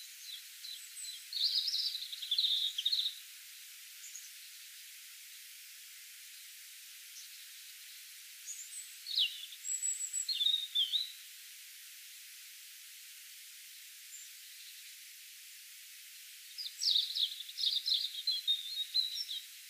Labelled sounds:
European Robin (Erithacus rubecula)
- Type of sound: song